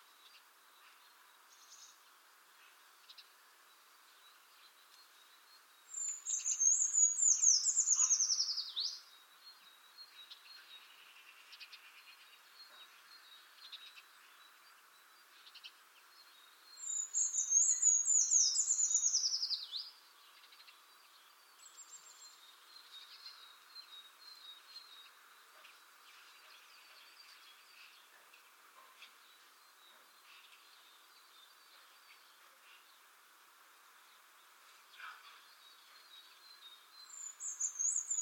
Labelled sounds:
Eurasian Treecreeper (Certhia familiaris)